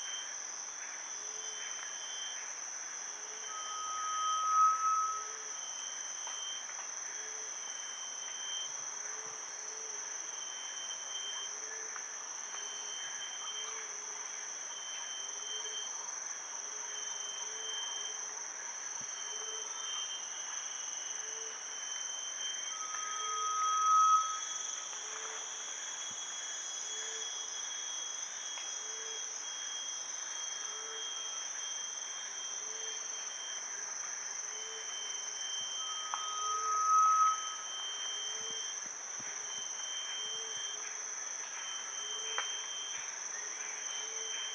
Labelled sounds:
Garnet Pitta (Erythropitta granatina)
- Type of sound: song